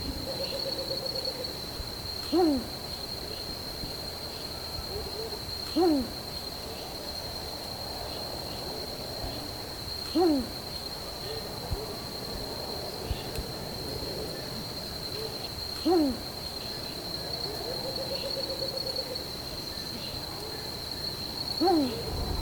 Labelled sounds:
Black-banded Owl (Strix huhula)
- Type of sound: call
- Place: Goianápolis Goiás., Brazil
- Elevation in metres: 950
- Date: 2019-05-02 05:30